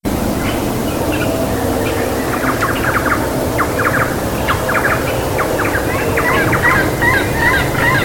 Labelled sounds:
Thrush-like Wren (Campylorhynchus turdinus)
- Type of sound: song
- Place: Rosário Oeste, Mato Grosso, Brazil
- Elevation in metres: 200
- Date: 2013-08-04 09:00